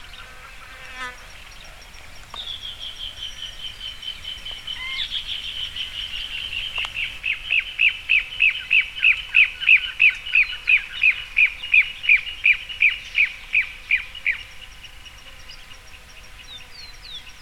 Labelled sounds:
Pale-legged Hornero (Furnarius leucopus)